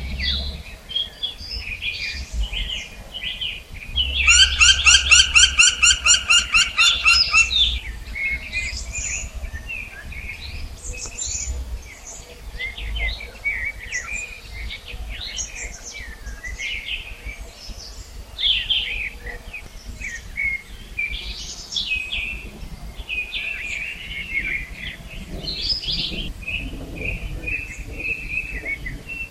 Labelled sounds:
Black Woodpecker (Dryocopus martius)
- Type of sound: song